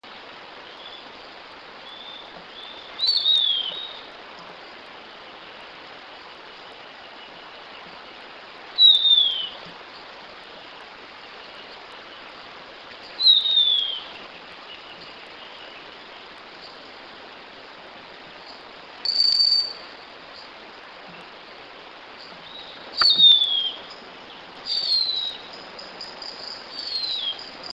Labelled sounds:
Plumbeous Kite (Ictinia plumbea)
- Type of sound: call, flight call
- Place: Reserva Natural da Vale - Linhares, Espirito Santo, Brazil
- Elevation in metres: 50
- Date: 2009-01-22 10:40
- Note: Five indivduous: three vocalizing in flight and two vocalizing settled in dry twigs in the edge of the bush